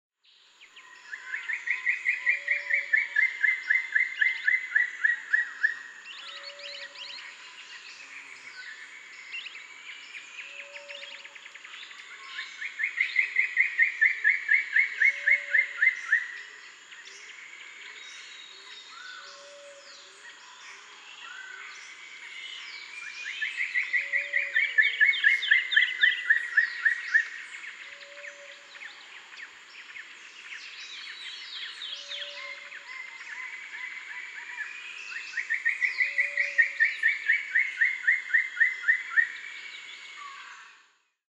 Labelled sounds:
Buff-throated Woodcreeper (Xiphorhynchus guttatus)
- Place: Mozeskreek area, W Suriname, Suriname
- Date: 2014-03-13 08:15